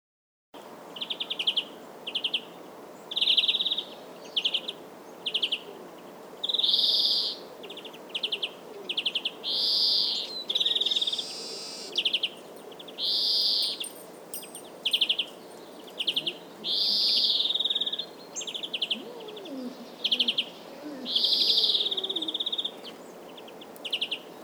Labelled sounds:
European Greenfinch (Chloris chloris)
- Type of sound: call
- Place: Gmina Lipowiec Kościelny (near Mława), Mława County, Masovian Voivodeship, Poland
- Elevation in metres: 140
- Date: 2021-04-04 12:00